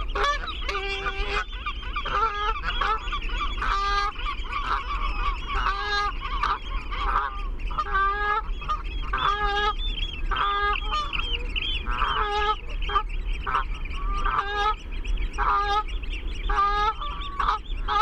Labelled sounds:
Canada Goose (Branta canadensis)
- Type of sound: call